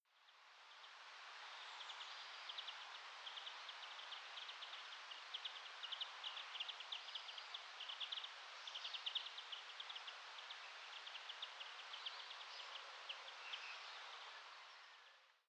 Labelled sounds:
European Greenfinch (Chloris chloris)
- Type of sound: flight call
- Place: Arnhem, Arnhem, Gelderland, Netherlands
- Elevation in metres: 10
- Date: 2017-09-02 07:06